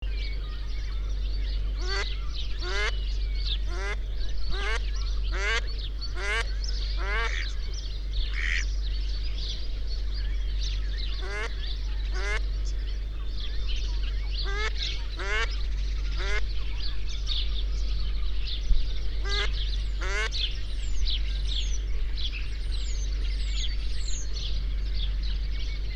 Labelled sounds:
Grey Teal (Anas gracilis)
- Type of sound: call
- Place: Kinleith, South Waikato District, Waikato, New Zealand
- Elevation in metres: 220
- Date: 2013-10-06 09:30